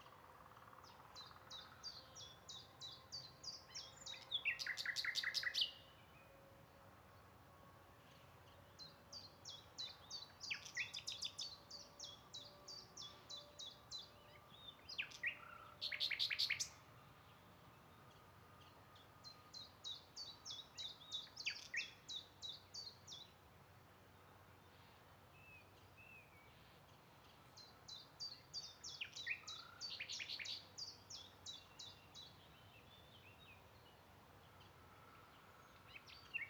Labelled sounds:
Common Nightingale (Luscinia megarhynchos)
- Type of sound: song